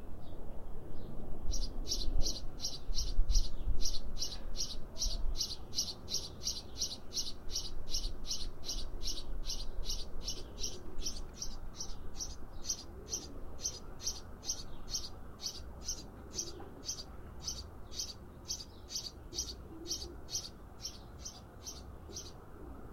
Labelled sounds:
House Sparrow (Passer domesticus)
- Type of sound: call